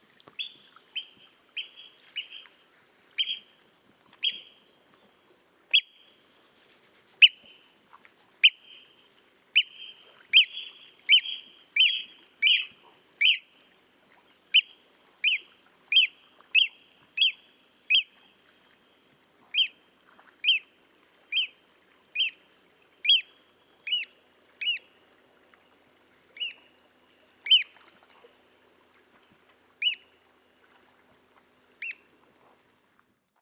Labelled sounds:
Eurasian Oystercatcher (Haematopus ostralegus)